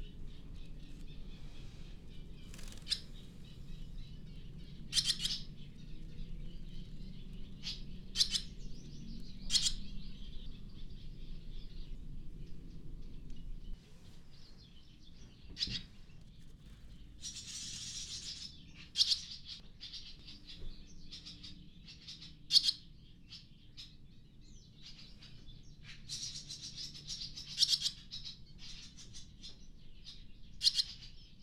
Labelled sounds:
Barn Swallow (Hirundo rustica)